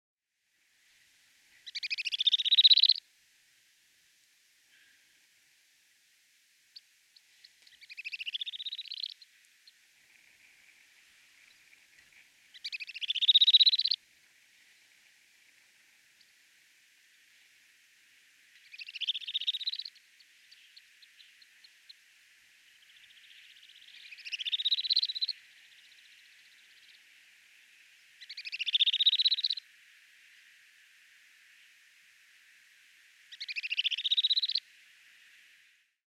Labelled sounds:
Cordilleran Canastero (Asthenes modesta)
- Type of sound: song
- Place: Mountains east of Yavi, Jujuy, Argentina
- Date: 2013-10-17 10:00